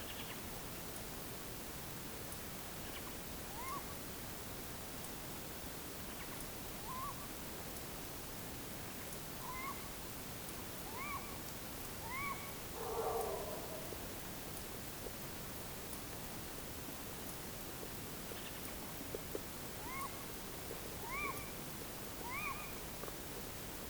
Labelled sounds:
Little Owl (Athene noctua)